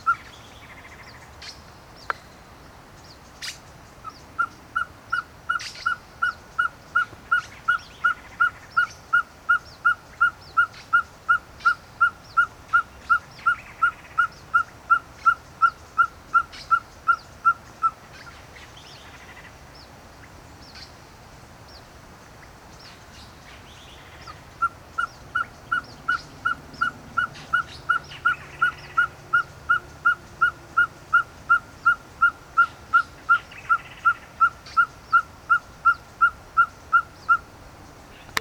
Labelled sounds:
Ferruginous Pygmy Owl (Glaucidium brasilianum)
- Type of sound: song